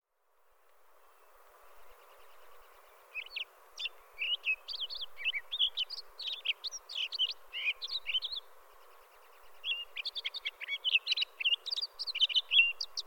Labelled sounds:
Townsend's Solitaire (Myadestes townsendi)
- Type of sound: song
- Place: Pacific Creek, Grand Teton NP, Wyoming, United States
- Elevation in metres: 2077
- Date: 2008-06-08 07:06